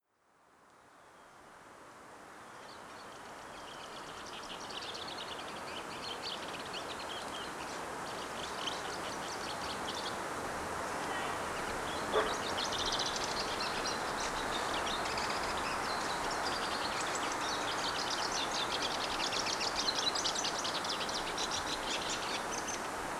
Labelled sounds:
Black-chinned Siskin (Spinus barbatus)
- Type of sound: song
- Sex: male
- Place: Parque San Borja, Santiago, Región Metropolitana, Chile
- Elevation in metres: 600
- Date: 2020-05-02 07:00